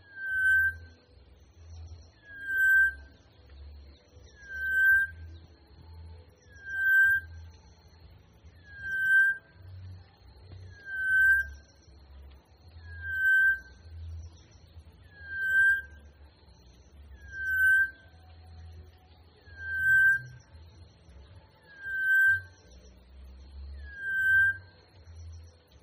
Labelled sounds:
Tropical Boubou (Laniarius major)
- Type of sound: song